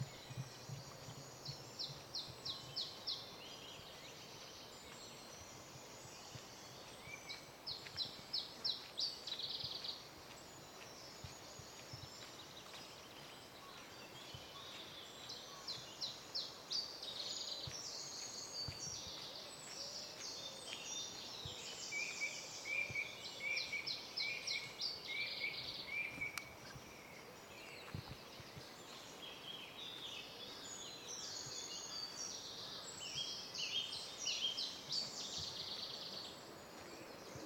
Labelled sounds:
Iberian Chiffchaff (Phylloscopus ibericus)
- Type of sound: song
- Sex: male
- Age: adult
- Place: Caen, Calvados, Normandie, France
- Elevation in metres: 10
- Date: 2020-06-15 10:00